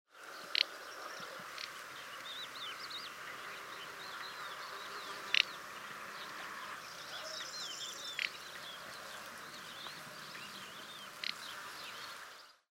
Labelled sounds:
Little Bustard (Tetrax tetrax)
- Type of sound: call
- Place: Terrugem, Vila Viçosa, Portalegre, Portugal
- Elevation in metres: 300
- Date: 2018-05-04 17:00